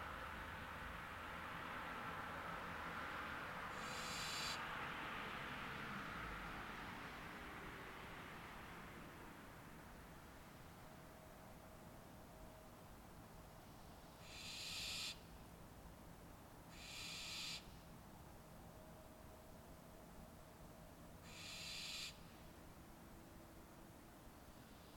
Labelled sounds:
Western Barn Owl (Tyto alba)